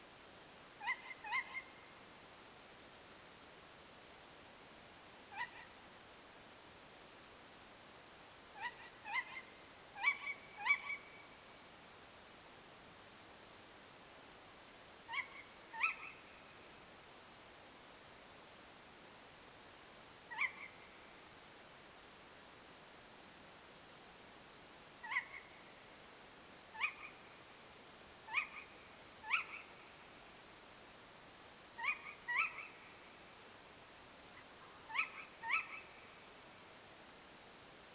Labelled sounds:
Tawny Owl (Strix aluco)
- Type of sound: alarm call, call
- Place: Tjele, Viborg Municipality, Central Denmark Region, Denmark
- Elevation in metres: 10
- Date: 2021-09-07 00:00